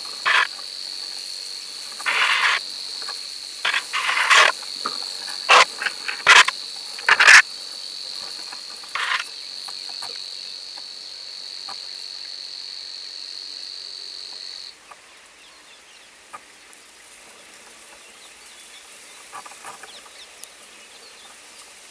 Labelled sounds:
Savi's Warbler (Locustella luscinioides)